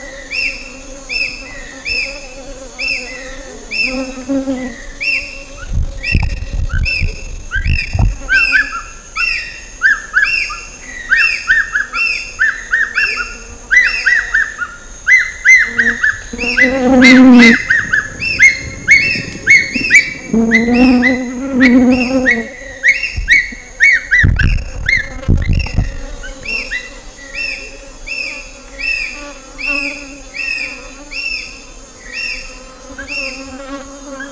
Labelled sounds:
Ornate Hawk-Eagle (Spizaetus ornatus)
- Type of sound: call